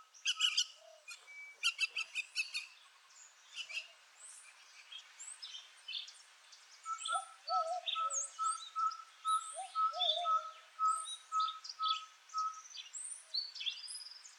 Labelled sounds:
Subtropical Pygmy Owl (Glaucidium parkeri)
- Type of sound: song